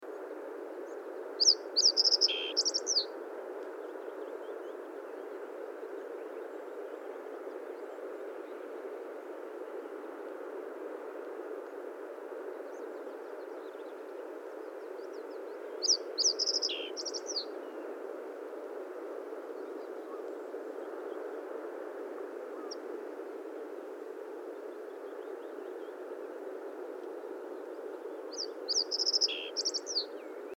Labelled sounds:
Common Reed Bunting (Emberiza schoeniclus)
- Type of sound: song
- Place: Dune reserve near Castricum, Noord-Holland, Netherlands
- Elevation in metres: 0
- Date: 2009-06-08 20:34